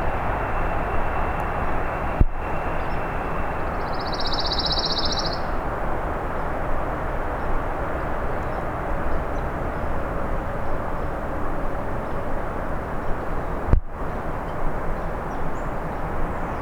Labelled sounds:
Pine Warbler (Setophaga pinus)
- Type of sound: song